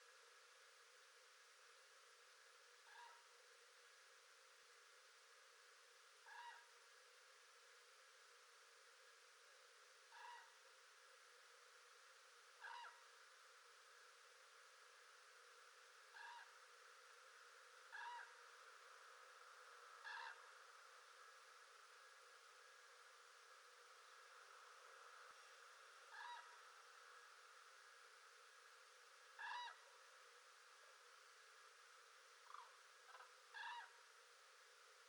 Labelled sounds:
Common Crane (Grus grus)
- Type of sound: nocturnal flight call
- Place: Baix Camp (near Riudecols), Tarragona, Catalunya, Spain
- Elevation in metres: 320
- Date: 2019-11-25 23:00
- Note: A group of 5 birds at least